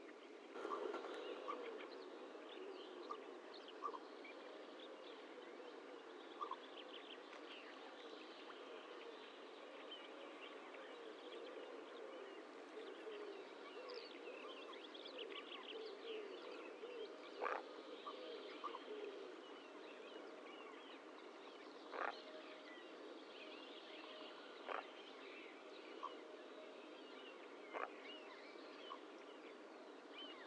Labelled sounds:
Common Merganser (Mergus merganser)